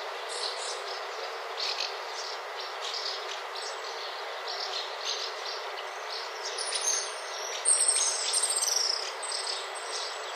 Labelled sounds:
Little Swift (Apus affinis)
- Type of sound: flight call